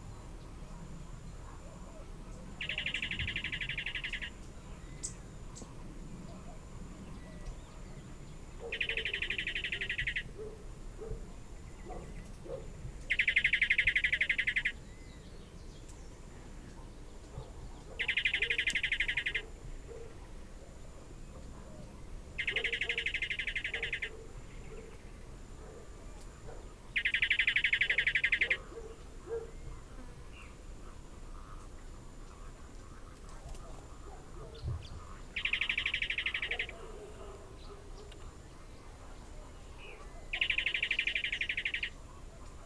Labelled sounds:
Mangrove Vireo (Vireo pallens)
- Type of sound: call